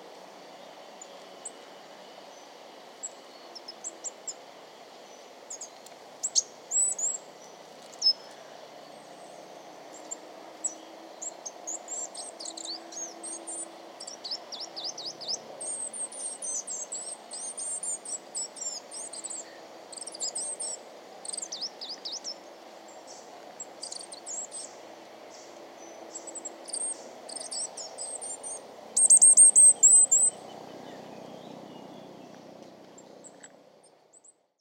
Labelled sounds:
Coal Tit (Periparus ater)